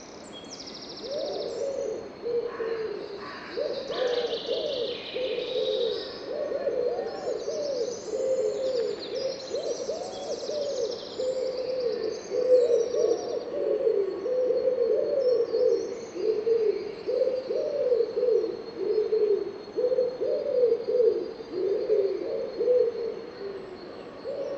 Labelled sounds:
Common Wood Pigeon (Columba palumbus)
- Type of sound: song
- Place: Ville-d'Avray, Hauts-de-Seine, Île-de-France, France
- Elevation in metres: 130
- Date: 2020-03-21 06:30